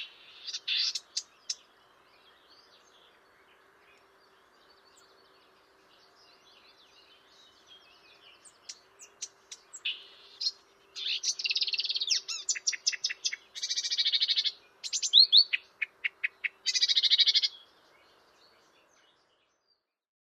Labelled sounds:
Marsh Warbler (Acrocephalus palustris)
- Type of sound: song